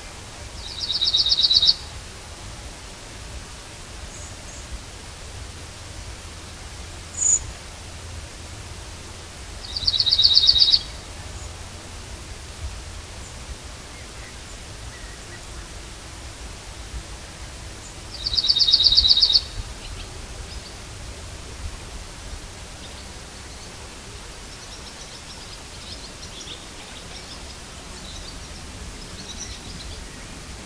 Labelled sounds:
Cirl Bunting (Emberiza cirlus)
- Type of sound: song